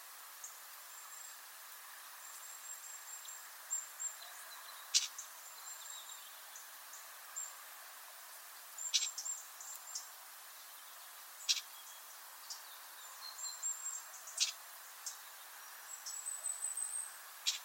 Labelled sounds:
Eurasian Reed Warbler (Acrocephalus scirpaceus)
- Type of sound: call